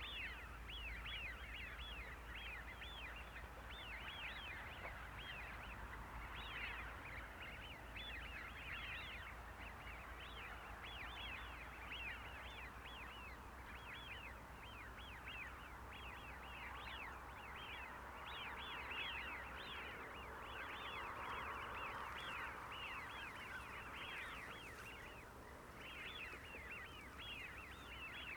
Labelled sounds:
Eurasian Wigeon (Mareca penelope)
- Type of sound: call